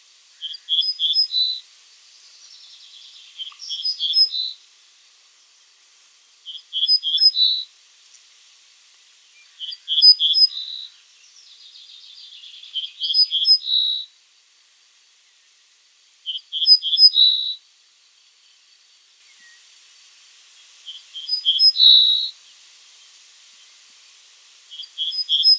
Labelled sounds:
Ortolan Bunting (Emberiza hortulana)
- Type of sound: song
- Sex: male
- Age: adult
- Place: Arrondissement de Confolens (near Souvigné), Charente, Nouvelle-Aquitaine, France
- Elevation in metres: 100
- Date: 2022-05-19 13:00